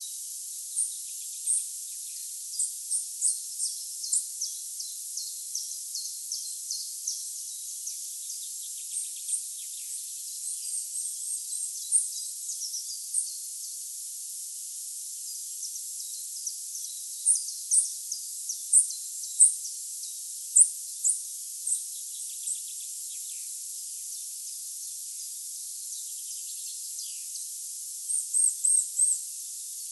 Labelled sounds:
Goldcrest (Regulus regulus)
- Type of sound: call
- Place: Siebentischwald, Augsburg, Bavarian Swabia, Bavaria, Germany
- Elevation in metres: 500
- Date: 2014-06-06 12:30